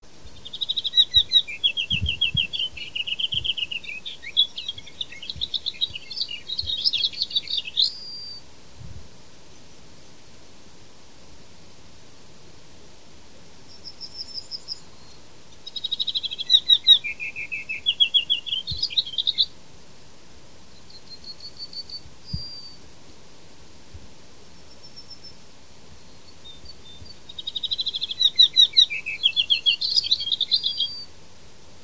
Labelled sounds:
Booted Warbler (Iduna caligata)
- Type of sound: song
- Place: Vitsand, Bergsviken, Piteå, Norrbottens län, Sweden
- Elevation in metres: 3
- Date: 2018-06-17 02:20